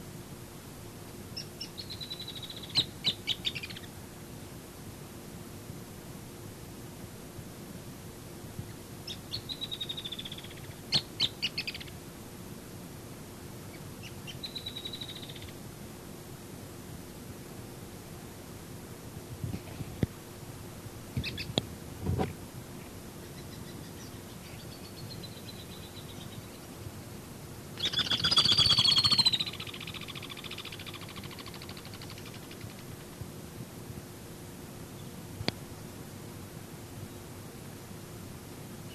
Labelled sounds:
Creamy-crested Spinetail (Cranioleuca albicapilla)